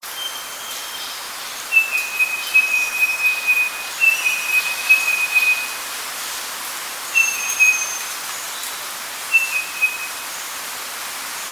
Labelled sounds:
Grey-headed Robin (Heteromyias cinereifrons)
- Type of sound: call
- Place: Kingfisher Park, Julatten Atherton Tableland Qld, Australia
- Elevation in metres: 420
- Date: 2014-03-18 06:30